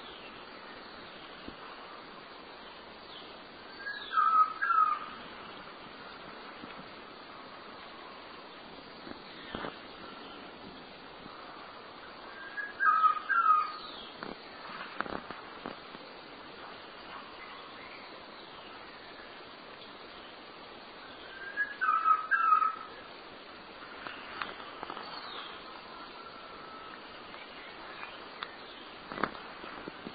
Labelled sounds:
Chestnut-crowned Antpitta (Grallaria ruficapilla)
- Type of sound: song